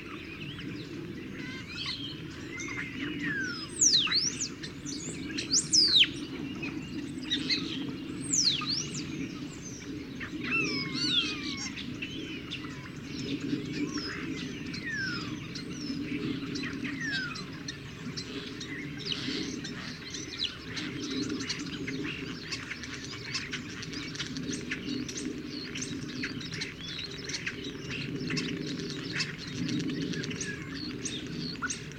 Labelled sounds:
Common Starling (Sturnus vulgaris)